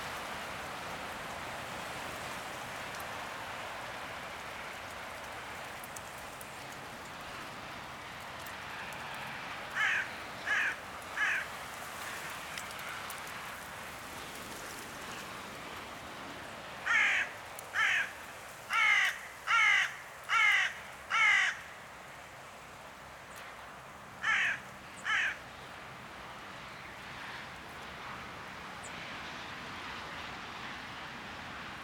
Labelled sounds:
Carrion Crow (Corvus corone)
- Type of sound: call